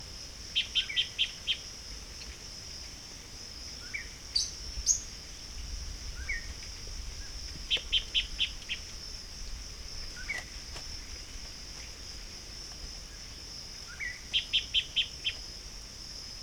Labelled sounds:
Fuscous Flycatcher (Cnemotriccus fuscatus)
- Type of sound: call
- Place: Reserva Ecológica de Guapiaçu, RJ, Brazil
- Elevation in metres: 30
- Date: 2011-05-16 14:10